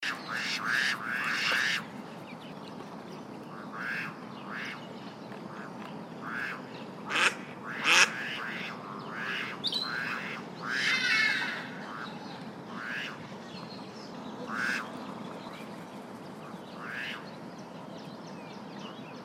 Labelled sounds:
Yellow-billed Duck (Anas undulata)
- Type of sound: call
- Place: Port Alfred, Western District, Eastern Cape, South Africa
- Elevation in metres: 20
- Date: 2017-07-04 04:30
- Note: Small group of ducks seen swimming around and calling on a small dam in the late afternoon in winter